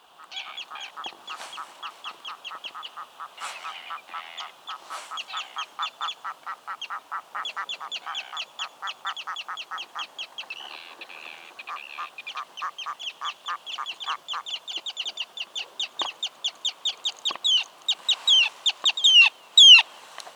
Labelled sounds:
Red-throated Loon (Gavia stellata)
- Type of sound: flight call
- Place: Reykhólar, Westfjords Region, Iceland
- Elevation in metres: 10
- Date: 2018-07-18 23:00